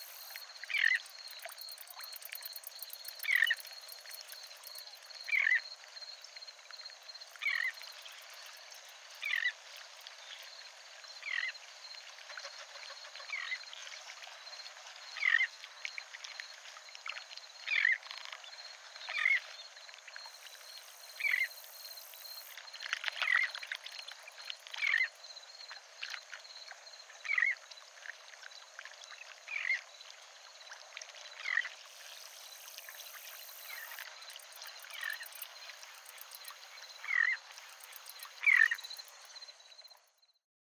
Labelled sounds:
Royal Tern (Thalasseus maximus)
- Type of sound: flight call